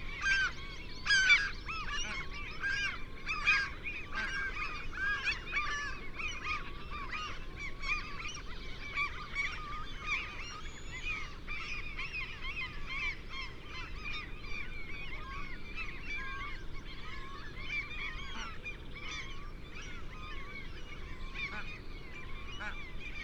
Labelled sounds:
Greylag Goose (Anser anser)
- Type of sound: call